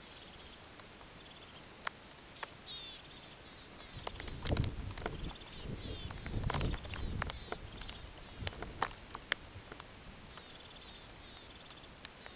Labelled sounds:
Willow Tit (Poecile montanus)
- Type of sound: call